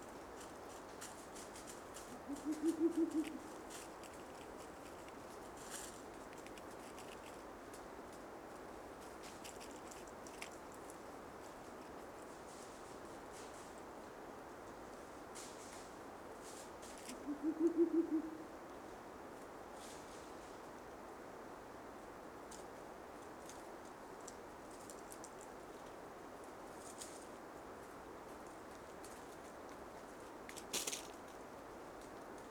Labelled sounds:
Ural Owl (Strix uralensis)
- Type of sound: song